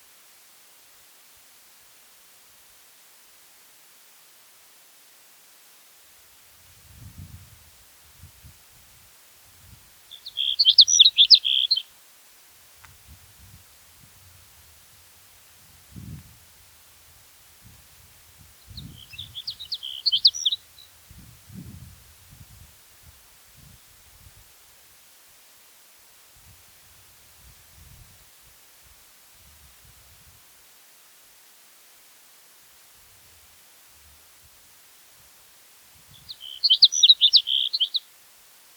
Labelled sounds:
Bell's Sparrow (Artemisiospiza belli)
- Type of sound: song